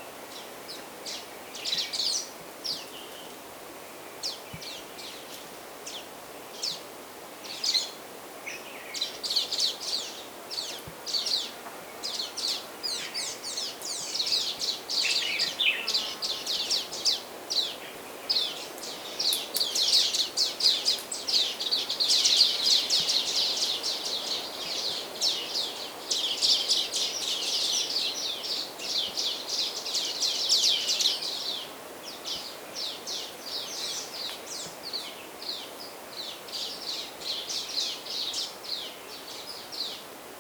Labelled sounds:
Mauritius Grey White-eye (Zosterops mauritianus)
- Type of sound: call